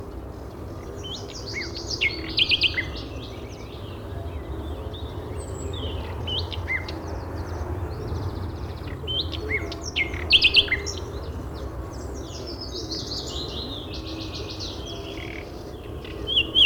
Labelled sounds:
Common Nightingale (Luscinia megarhynchos)
- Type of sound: song
- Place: Central Bedfordshire, England, United Kingdom
- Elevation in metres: 90
- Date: 1993-05-03